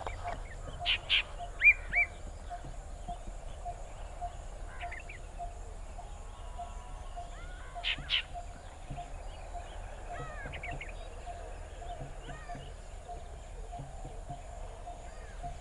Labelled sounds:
Jerdon's Leafbird (Chloropsis jerdoni)
- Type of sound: call